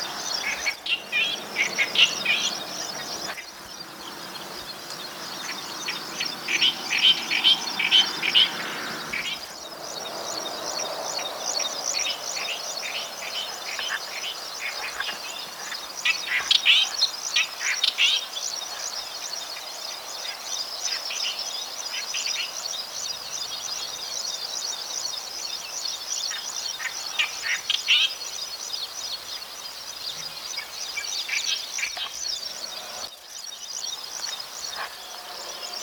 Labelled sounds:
Clamorous Reed Warbler (Acrocephalus stentoreus)
- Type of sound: song